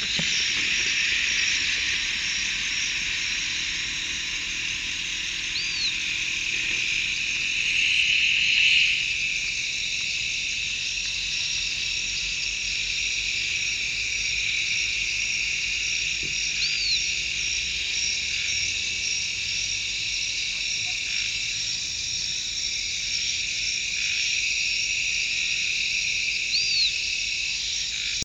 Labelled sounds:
White-tailed Nightjar (Hydropsalis cayennensis)
- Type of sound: call